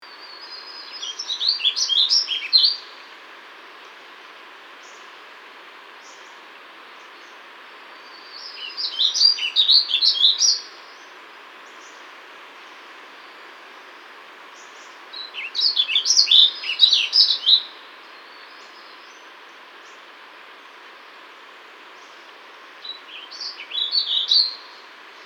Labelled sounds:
Warbling Vireo (Vireo gilvus)
- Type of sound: song
- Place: Olympic National Forest (near Montesano), Mason County, Washington, United States
- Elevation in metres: 220
- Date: 2014-05-14 10:30